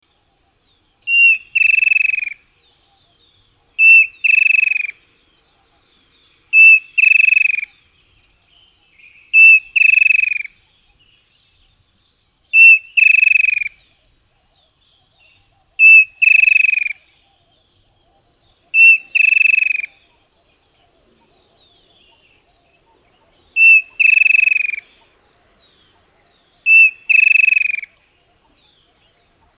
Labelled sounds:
Striped Kingfisher (Halcyon chelicuti)
- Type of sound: song
- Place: Airport Road, Gambela, Ethiopia
- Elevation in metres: 500
- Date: 2014-12-16 07:30
- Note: natural vocalization; song from a bird perched high in a fairly tall tree in dry forest with a dense understory